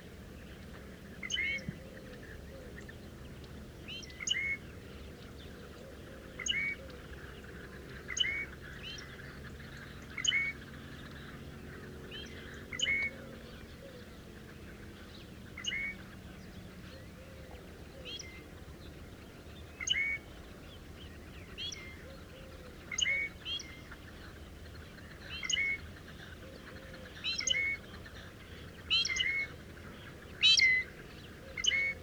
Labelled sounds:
Iberian Grey Shrike (Lanius meridionalis)
- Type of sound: call